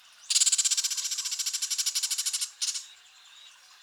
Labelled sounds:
Boucard's Wren (Campylorhynchus jocosus)
- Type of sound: call
- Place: San Agustín Etla, San Agustín Etla, Oaxaca, Mexico
- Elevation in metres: 1800
- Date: 2022-06-21 07:48